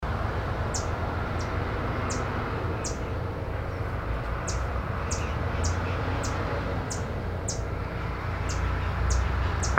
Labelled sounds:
American Redstart (Setophaga ruticilla)
- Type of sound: call
- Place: Zamorano Campus, San Antonio de Oriente, Francisco Morazan, Honduras
- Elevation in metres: 800
- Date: 2015-12-23 06:00